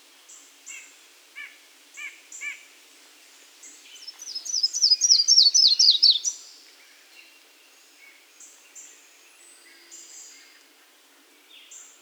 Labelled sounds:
Yellow-throated Warbler (Setophaga dominica)
- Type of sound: song